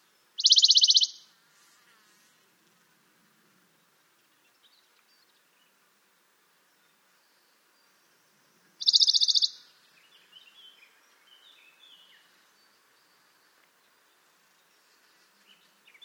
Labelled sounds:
Western Bonelli's Warbler (Phylloscopus bonelli)
- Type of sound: song